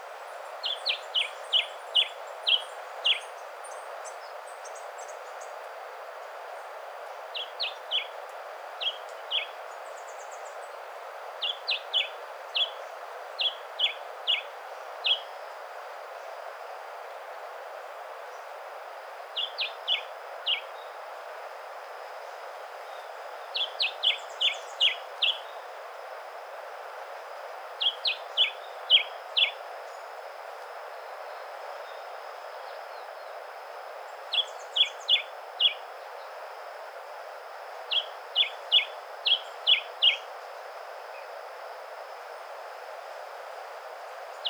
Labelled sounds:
White-lined Tanager (Tachyphonus rufus)
- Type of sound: song
- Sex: male
- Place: Mindo (near San Carlos), Cantón San Miguel de Los Bancos, Pichincha, Ecuador
- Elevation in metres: 1300
- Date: 2023-01-11 10:30